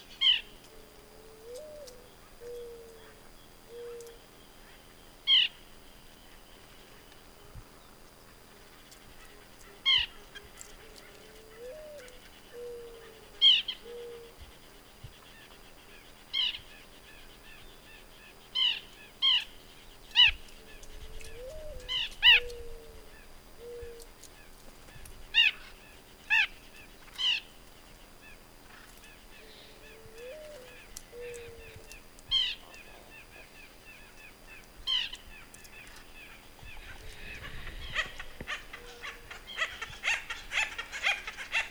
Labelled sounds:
White-breasted Nuthatch (Sitta carolinensis)
- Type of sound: call